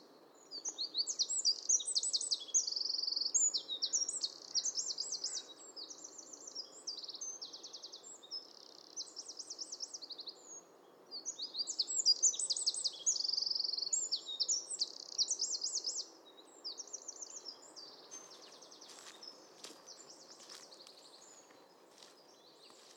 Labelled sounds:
Eurasian Wren (Troglodytes troglodytes)
- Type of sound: song